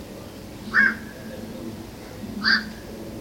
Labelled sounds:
Black-crowned Night Heron (Nycticorax nycticorax)
- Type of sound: nocturnal flight call
- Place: Arrondissement de Molsheim (near Marlenheim), Bas-Rhin, Grand Est, France
- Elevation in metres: 200
- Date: 2022-09-01 05:00